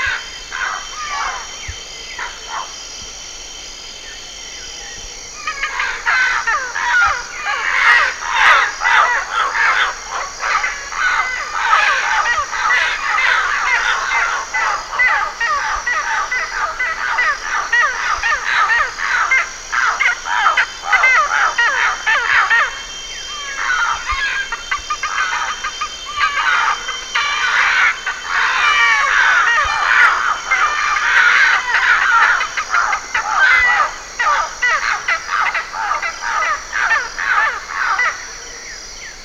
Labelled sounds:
Red-throated Caracara (Ibycter americanus)
- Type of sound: song